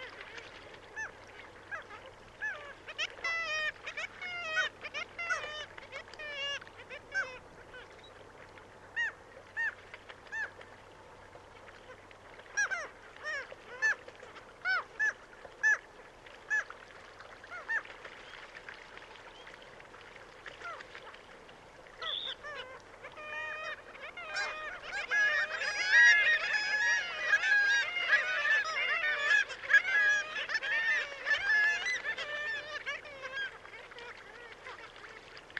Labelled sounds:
Black-legged Kittiwake (Rissa tridactyla)
- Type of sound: call